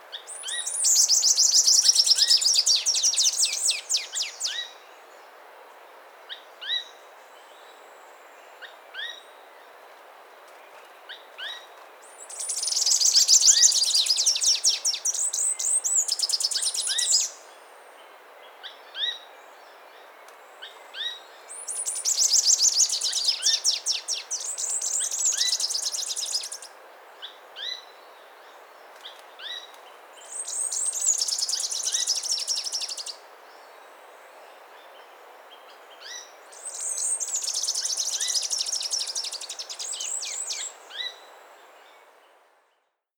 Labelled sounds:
Yellow-headed Brushfinch (Atlapetes flaviceps)
- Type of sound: song
- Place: Ibagué, Tolima, Colombia
- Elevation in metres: 2100
- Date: 2020-07-22 07:00
- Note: different couple than XC578307